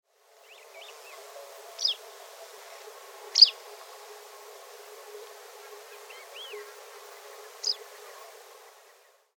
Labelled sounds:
Tawny Pipit (Anthus campestris)
- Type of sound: flight call
- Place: Aguaviva de la Vega, Soria, Castilla y León, Spain
- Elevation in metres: 950
- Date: 2020-08-08 19:30